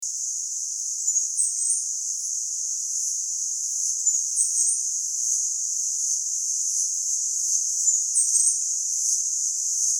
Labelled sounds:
Scarlet-headed Flowerpecker (Dicaeum trochileum)
- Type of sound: song
- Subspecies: stresemanni
- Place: Gunung Rinjani, above Senaru, Lombok, West Nusa Tenggara, Indonesia
- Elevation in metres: 800
- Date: 2012-11-14 13:39